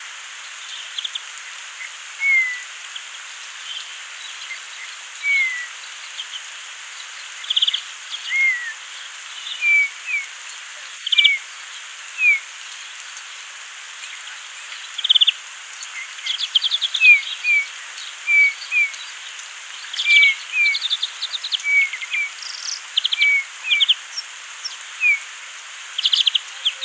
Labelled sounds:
Eurasian Bullfinch (Pyrrhula pyrrhula)
- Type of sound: song
- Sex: male
- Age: adult
- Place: Straumsbukta SNI, Norway
- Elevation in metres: 10
- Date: 2021-02-27 15:00
- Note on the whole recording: Mixpre3 II Telinga stereo